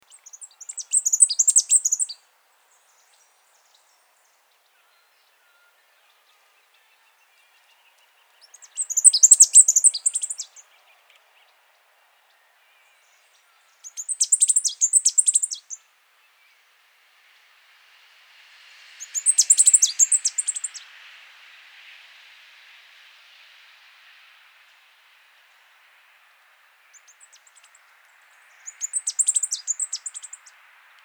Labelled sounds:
Cinnamon-tailed Sparrow (Peucaea sumichrasti)
- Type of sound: song
- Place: Oaxaca: West of Tehuantepec, Mexico
- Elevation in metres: 110
- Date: 2015-03-24 06:50